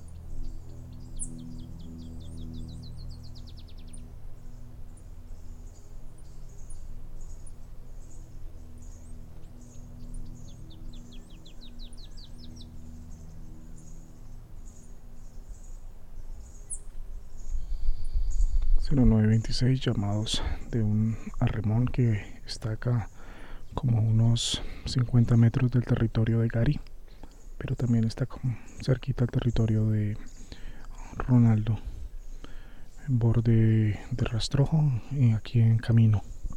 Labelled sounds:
Grey-browed Brushfinch (Arremon assimilis)
- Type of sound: call